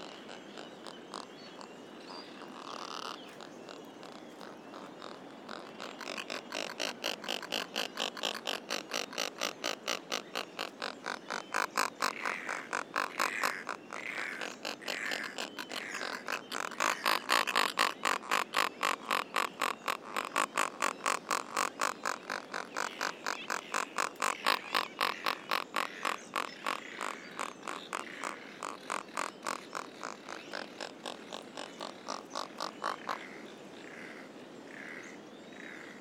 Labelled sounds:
Brown Noddy (Anous stolidus)
- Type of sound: call